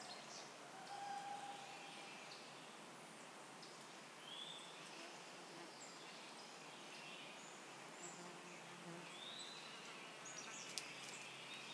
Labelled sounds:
Kentucky Warbler (Geothlypis formosa)
- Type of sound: song